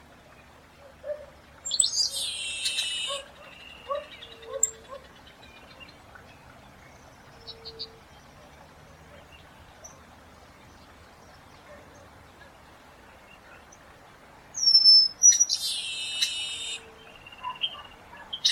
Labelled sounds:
Chestnut-capped Blackbird (Chrysomus ruficapillus)
- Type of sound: call, song
- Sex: female, male
- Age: adult
- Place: Rio do Oeste, Santa Catarina, Brazil
- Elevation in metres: 340
- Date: 2019-11-15 11:00